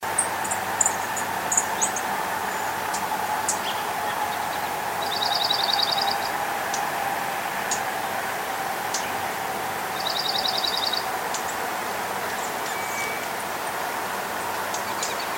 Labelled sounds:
Dark-eyed Junco (Junco hyemalis)
- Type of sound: call, song
- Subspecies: hyemalis
- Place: Yard, Croton, New York, United States
- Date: 2013-11-05 9:00
- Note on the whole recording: Several types of calls from a group of birds presumably feeding. Two males in the group are also singing